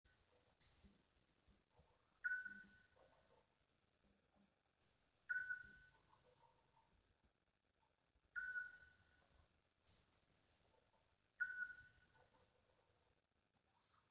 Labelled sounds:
Eurasian Scops Owl (Otus scops)
- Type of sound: call
- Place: Cassano allo Ionio, Province of Cosenza, Calabria, Italy
- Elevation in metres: 650
- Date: 2018-04-13 01:49